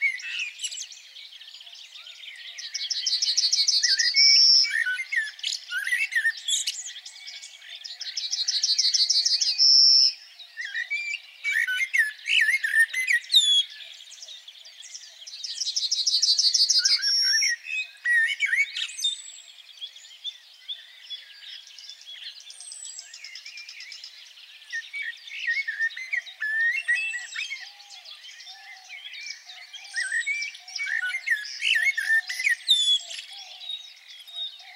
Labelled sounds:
Yellowhammer (Emberiza citrinella)
- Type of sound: song